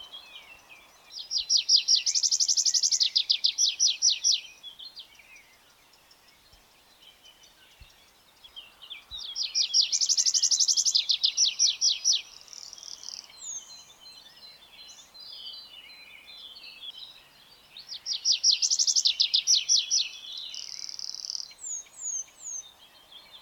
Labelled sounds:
Tree Pipit (Anthus trivialis)
- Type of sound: song